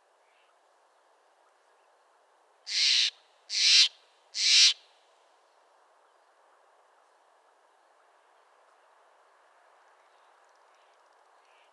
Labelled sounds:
Steller's Jay (Cyanocitta stelleri)
- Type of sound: call